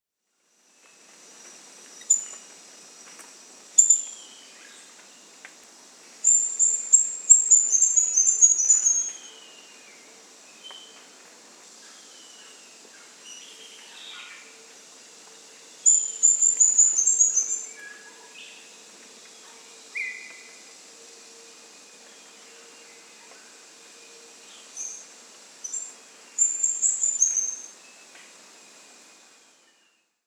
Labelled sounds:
Rufous Fantail (Rhipidura rufifrons)
- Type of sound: call, song
- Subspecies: intermedia
- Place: Mt Lewis, Queensland, Australia
- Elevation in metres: 550
- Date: 2017-01-19 07:30